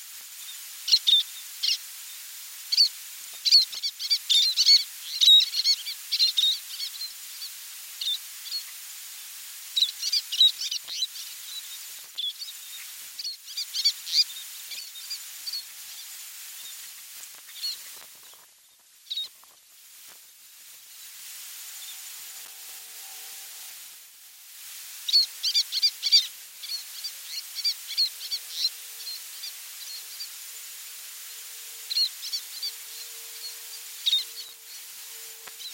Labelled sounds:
Least Tern (Sternula antillarum)